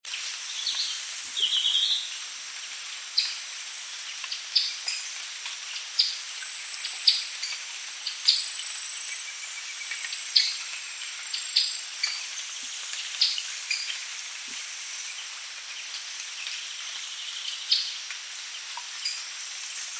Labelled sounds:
Guianan Tyrannulet (Zimmerius acer)
- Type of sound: call, song
- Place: Roura, Crique Saint-Georges, French Guiana
- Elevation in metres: 10
- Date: 2018-06-03 09:30